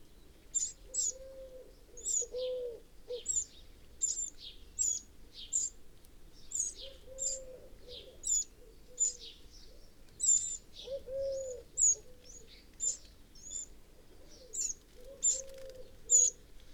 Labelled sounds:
Eurasian Wren (Troglodytes troglodytes)
- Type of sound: call